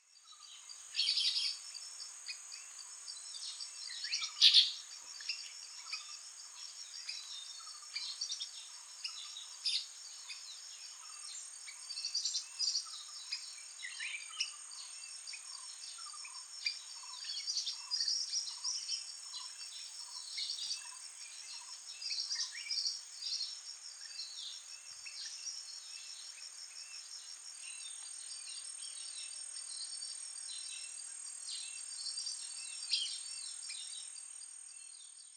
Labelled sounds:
Sultan Tit (Melanochlora sultanea)
- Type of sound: call
- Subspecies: seorsa
- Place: Phahom slope forest, Vientiane Province, Laos
- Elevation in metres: 900
- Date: 2022-05-02 11:30
- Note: Various calls by a single ind. while feeding